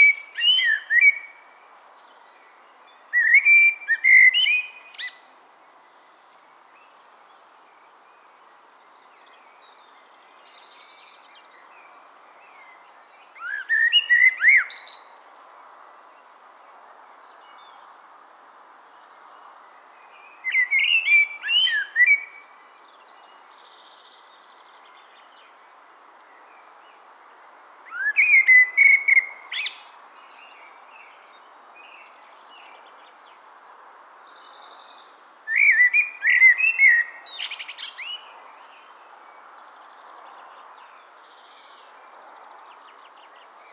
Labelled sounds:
Common Blackbird (Turdus merula)
- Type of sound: song